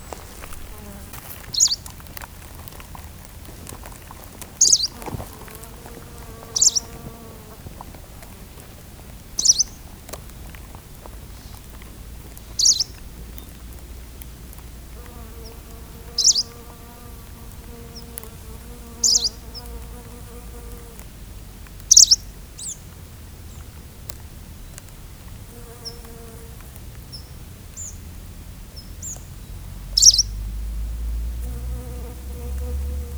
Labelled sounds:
Green Warbler (Phylloscopus nitidus)
- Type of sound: call